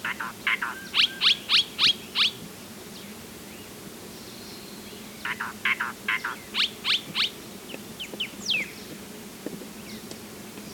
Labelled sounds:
Patagonian Mockingbird (Mimus patagonicus)
- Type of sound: song